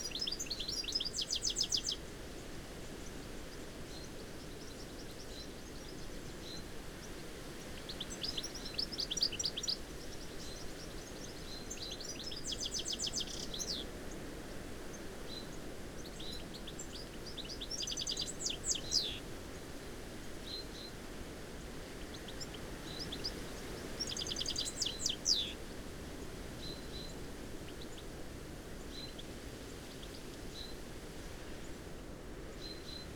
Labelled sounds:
European Goldfinch (Carduelis carduelis)
- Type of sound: call, song
- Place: Ryedale District (near Weaverthorpe), North Yorkshire, England, United Kingdom
- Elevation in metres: 110
- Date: 2017-07-19 07:24